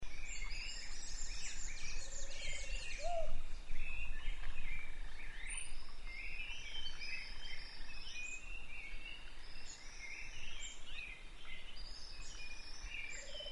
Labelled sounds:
Tropical Screech Owl (Megascops choliba)
- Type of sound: call, song
- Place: RNA Arrierito Antioqueño, Anorí, Antioquia, Colombia
- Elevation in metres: 1650
- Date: 2011-01-30 05:55